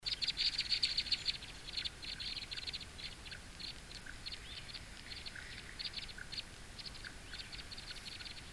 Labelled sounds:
Two-barred Crossbill (Loxia leucoptera)
- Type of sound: call
- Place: Cash Prairie, Yakima Co., WA, United States
- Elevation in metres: 1815
- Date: 2009-08-21 9:20
- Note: Chet-chet call